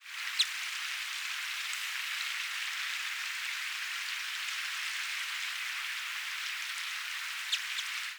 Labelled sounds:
Yellow-bridled Finch (Melanodera xanthogramma)
- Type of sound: call, song
- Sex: female
- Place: Sierra Baguales, XII Region, Chile
- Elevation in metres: 850
- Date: 2017-01-08 16:00